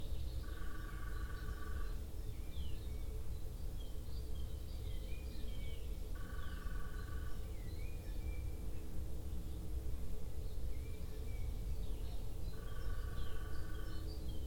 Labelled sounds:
Lesser Spotted Woodpecker (Dryobates minor)
- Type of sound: drumming
- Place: Landerneau, Finistère, Bretagne, France
- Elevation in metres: 70
- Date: 2020-03-22 07:00
- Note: "noc-migr" record. In the morning. 38 drummings, separated by a 8-13s. LSW ?